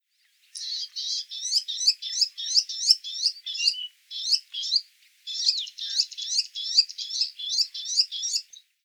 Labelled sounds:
White-bellied Sunbird (Cinnyris talatala)
- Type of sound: song
- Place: Klerksdorp, Southern DC, North West, South Africa
- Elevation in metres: 1400
- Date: 2019-07-27 13:30
- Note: Calling alongside large dam. Noise reduced and filtered